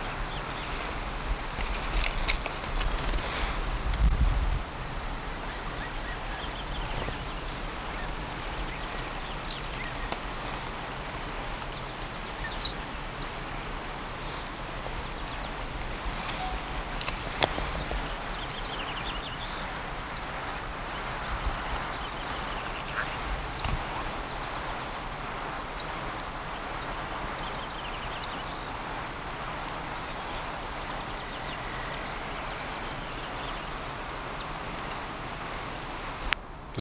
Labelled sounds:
Boulder Finch (Idiopsar brachyurus)
- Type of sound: call